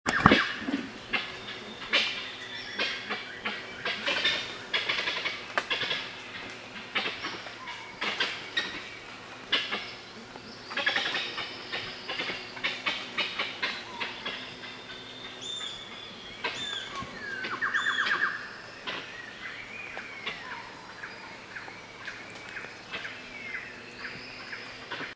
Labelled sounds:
Dark-winged Trumpeter (Psophia viridis)
- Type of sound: alarm call
- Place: Serra dos Carajás, PA, Brazil
- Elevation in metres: 100
- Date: 2008-08-08 06:30